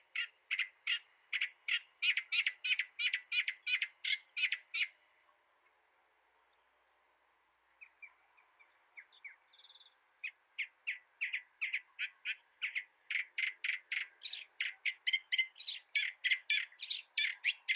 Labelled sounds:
Eurasian Reed Warbler (Acrocephalus scirpaceus)
- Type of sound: song